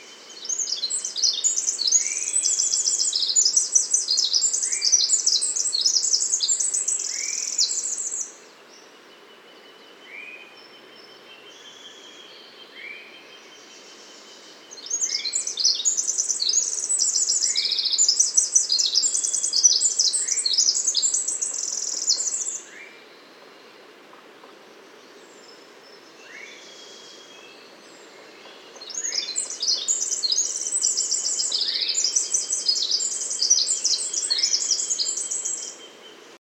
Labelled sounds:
Pacific Wren (Troglodytes pacificus)
- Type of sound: song